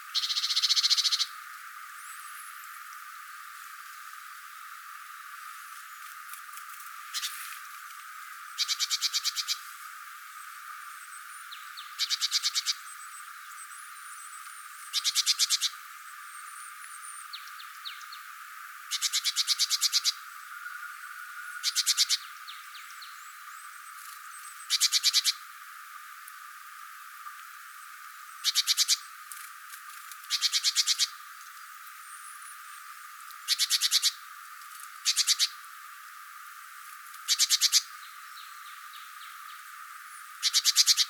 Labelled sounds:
Great Tit (Parus major)
- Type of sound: alarm call